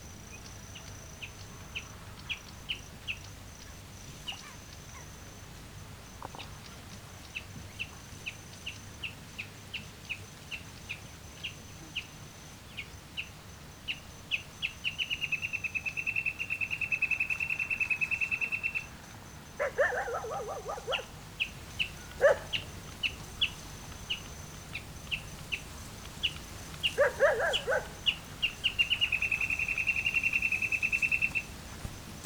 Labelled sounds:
Reed Parrotbill (Calamornis heudei)
- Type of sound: song